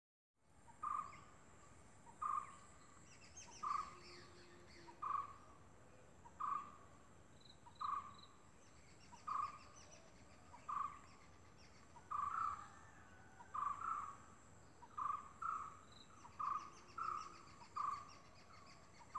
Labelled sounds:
White-cheeked Barbet (Psilopogon viridis)
- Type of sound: call
- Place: Badagabettu, Udupi, Karnataka, India
- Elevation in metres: 30
- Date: 2017-02-07 08:30